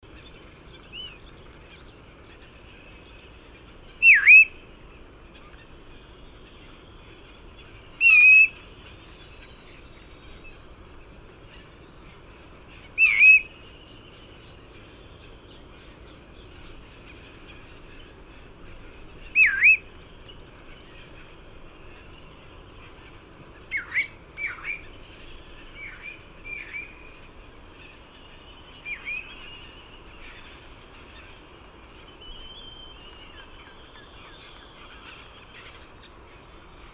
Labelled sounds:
Bristle-thighed Curlew (Numenius tahitiensis)
- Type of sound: alarm call, call
- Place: Sand Island Midway Atoll, United States
- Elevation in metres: 10
- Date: 2012-03-12 14:30
- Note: Contact call ... bird flew giving either flight call or alarm call